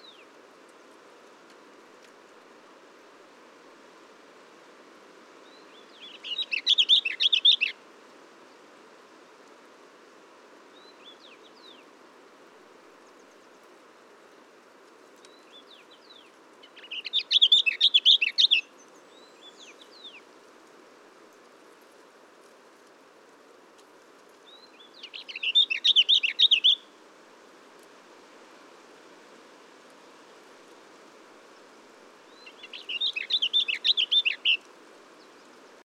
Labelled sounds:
Lesser Whitethroat (Curruca curruca)
- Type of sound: song